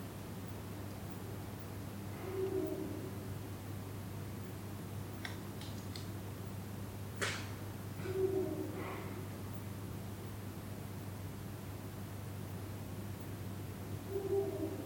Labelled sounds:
Eurasian Eagle-Owl (Bubo bubo)